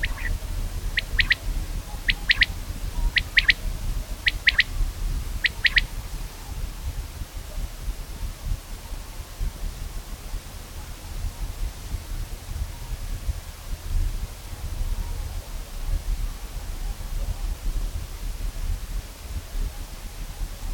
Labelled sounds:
Common Quail (Coturnix coturnix)